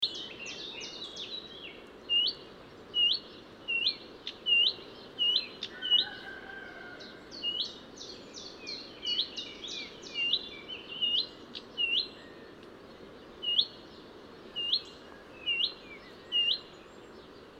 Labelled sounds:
Marsh Warbler (Acrocephalus palustris)
- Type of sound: song
- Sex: male
- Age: adult
- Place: Arrondissement de Pontarlier (near Sainte-Colombe), Doubs, Bourgogne-Franche-Comté, France
- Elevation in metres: 800
- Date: 2022-06-21 08:13